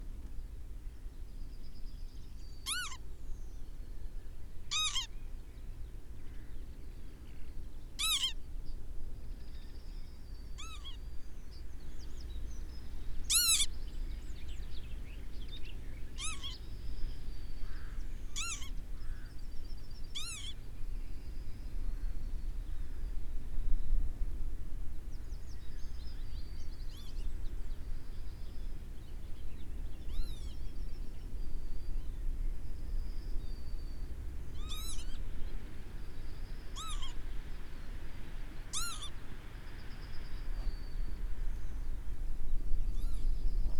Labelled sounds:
Northern Lapwing (Vanellus vanellus)
- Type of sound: call
- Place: Ryedale District (near Helperthorpe), North Yorkshire, England, United Kingdom
- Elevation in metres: 80
- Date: 2013-05-20 05:42